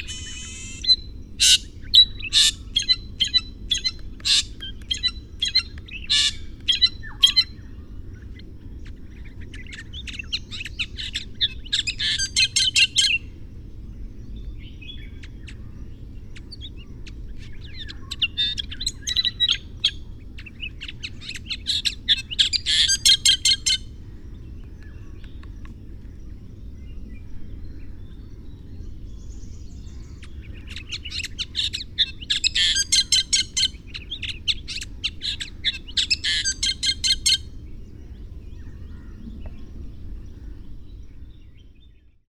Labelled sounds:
Hair-crested Drongo (Dicrurus hottentottus)
- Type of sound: call
- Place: Bondla Wildlife Sanctuary, North Goa, Goa, India
- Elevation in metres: 320
- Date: 2009-02-06 07:30